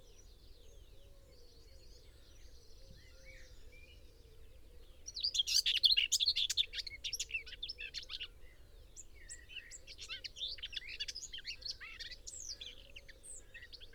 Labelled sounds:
Common Whitethroat (Curruca communis)